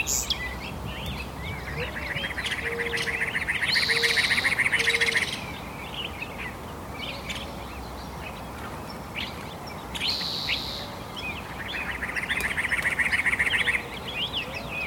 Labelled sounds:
Cactus Wren (Campylorhynchus brunneicapillus)
- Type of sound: song